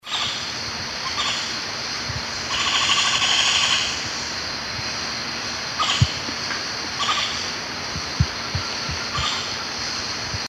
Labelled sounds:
Crimson-crested Woodpecker (Campephilus melanoleucos)
- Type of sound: call
- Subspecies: melanoleucos
- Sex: female
- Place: Napo: Guagua Sumaco, Ecuador
- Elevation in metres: 1250
- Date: 2002-07-16 09:55